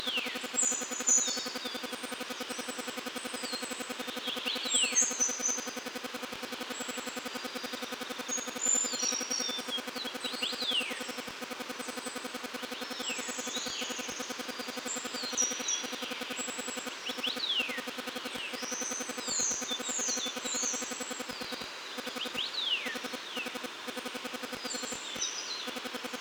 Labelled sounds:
Snowy-browed Flycatcher (Ficedula hyperythra)
- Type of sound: call
- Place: Lalashan, Taiwan
- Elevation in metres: 1500
- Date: 2021-04-07 08:30
- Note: EM wave disturbance